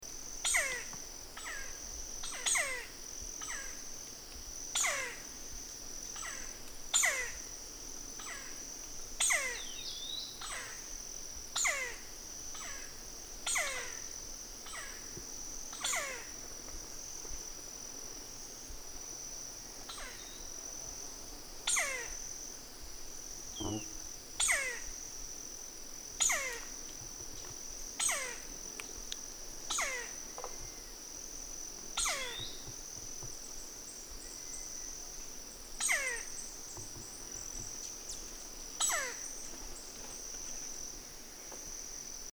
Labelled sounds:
Red-necked Woodpecker (Campephilus rubricollis)
- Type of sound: song
- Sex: female, male
- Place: Saracá Taquera National Forest, State of Pará, Brazil
- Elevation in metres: 170
- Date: 2020-12-30 07:30